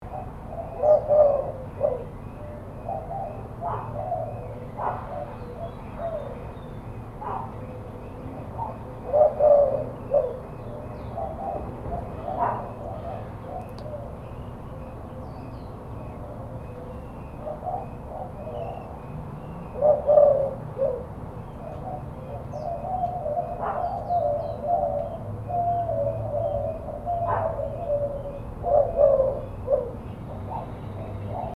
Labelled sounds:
Eurasian Collared Dove (Streptopelia decaocto)
- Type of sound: song
- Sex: male
- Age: adult
- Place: LCR 2021 Yuma field house, Yuma County, Arizona, United States
- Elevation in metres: 60
- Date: 2023-06-04 08:30
- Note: About 15m away in suburban yard